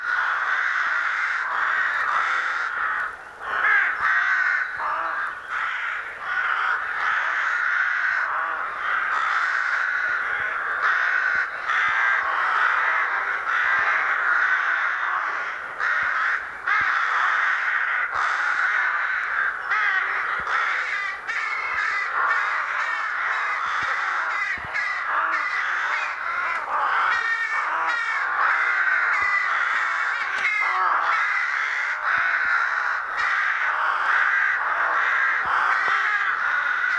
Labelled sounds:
Rook (Corvus frugilegus)
- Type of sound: call
- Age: adult, juvenile
- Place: Lihula, Lääneranna Parish, Pärnu maakond, Estonia
- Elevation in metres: 20
- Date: 2022-05-23 13:00
- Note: Colonia de cría